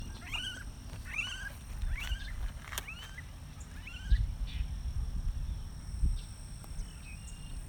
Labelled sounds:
Smooth-billed Ani (Crotophaga ani)
- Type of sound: call, flight call
- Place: Biloxi, Harrison County, Mississippi, United States
- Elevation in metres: 0
- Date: 2017-11-07 08:00
- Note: Natural sound. Recorded with RØDE app on iPhone